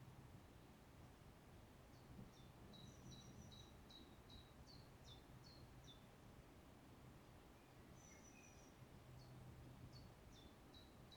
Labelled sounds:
Common Chiffchaff (Phylloscopus collybita)